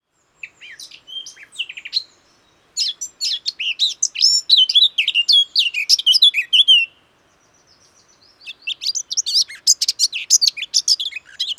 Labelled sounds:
Eurasian Blackcap (Sylvia atricapilla)
- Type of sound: song
- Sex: male
- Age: adult
- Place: Near Meltham, West Yorkshire, England, United Kingdom
- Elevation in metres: 220
- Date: 2023-05-15 11:32